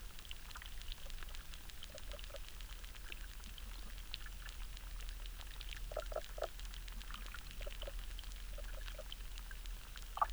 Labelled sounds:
Common Spadefoot (Pelobates fuscus)
- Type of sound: advertisement call